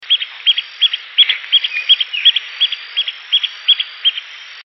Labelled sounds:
Common Smoky Honeyeater (Melipotes fumigatus)
- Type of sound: call
- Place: Baliem Valley, Indonesia
- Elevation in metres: 3400
- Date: 2009-07-27